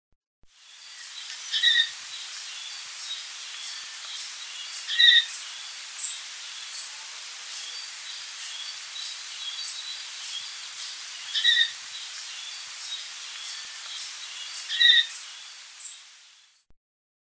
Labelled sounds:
Blue-fronted Parrotlet (Touit dilectissimus)
- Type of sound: call
- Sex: male
- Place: Cotopaxi: Las Palmas-La Chala, Ecuador
- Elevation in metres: 2050
- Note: Looped once. Moore et al. 2013: Bird Sounds of Ecuador DVD